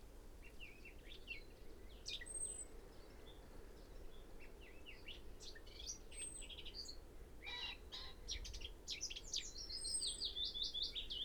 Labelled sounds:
Eurasian Blackcap (Sylvia atricapilla)
- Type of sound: song